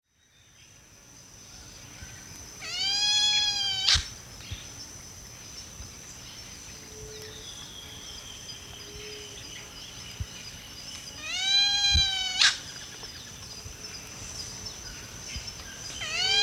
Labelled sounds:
Moustached Woodcreeper (Xiphocolaptes falcirostris)
- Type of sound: call
- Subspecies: franciscanus
- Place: Peruacu, Minas Gerais, Brazil
- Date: 2002-02-09 09:00